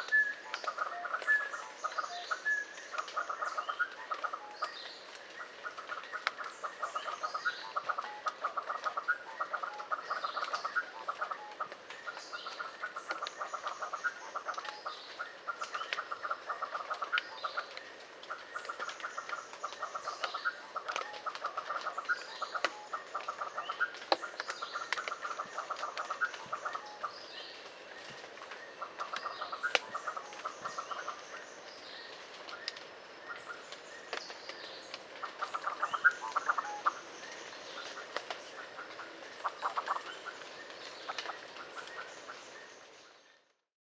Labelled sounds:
Song Wren (Cyphorhinus phaeocephalus)